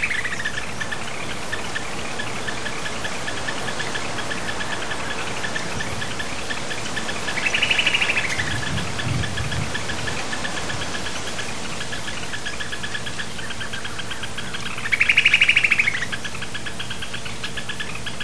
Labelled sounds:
Great Xenops (Megaxenops parnaguae)
- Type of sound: song